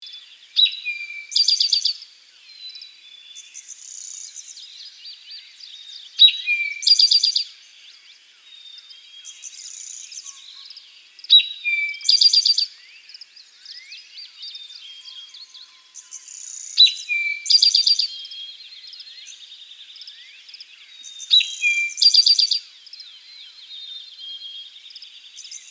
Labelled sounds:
Eastern Towhee (Pipilo erythrophthalmus)
- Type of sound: song
- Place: Afton State Park, Washington County, Minnesota, United States
- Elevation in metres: 240
- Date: 2016-06-05 4:54
- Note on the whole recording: Singing from prairie/woodland border next to campsite